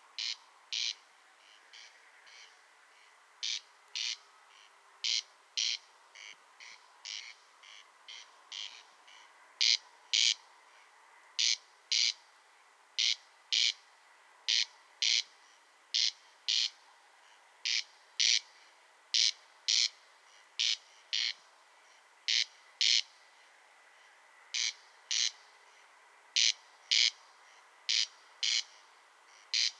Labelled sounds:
Corn Crake (Crex crex)
- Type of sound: song